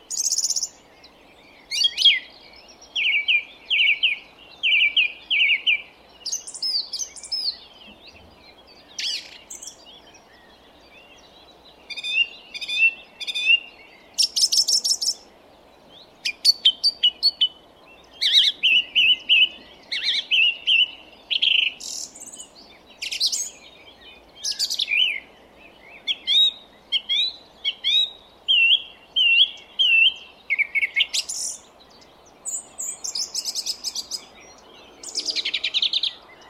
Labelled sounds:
Song Thrush (Turdus philomelos)
- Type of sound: song